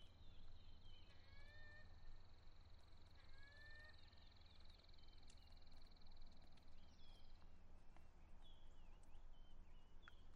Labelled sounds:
Hooded Mountain Toucan (Andigena cucullata)
- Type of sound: call